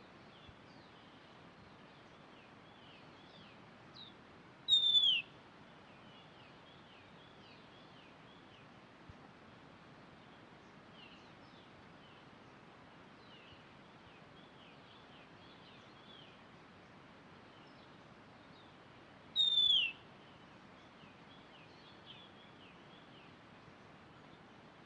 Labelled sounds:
White-throated Wren-Babbler (Napothera pasquieri)